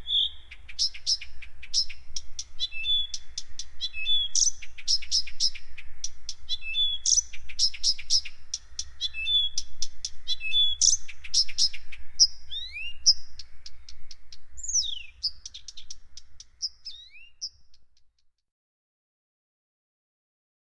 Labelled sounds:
Blyth's Reed Warbler (Acrocephalus dumetorum)